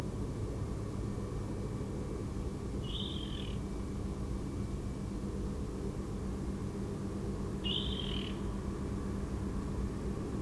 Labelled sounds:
Water Rail (Rallus aquaticus)
- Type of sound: nocturnal flight call
- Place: Neu Wulmstorf (Harburg, Niedersachsen), Germany
- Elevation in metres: 10
- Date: 2020-04-04 02:49